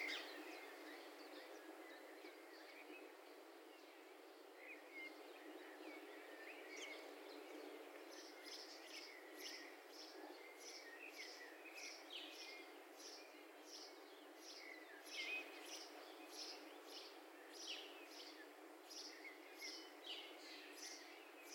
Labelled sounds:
House Sparrow (Passer domesticus)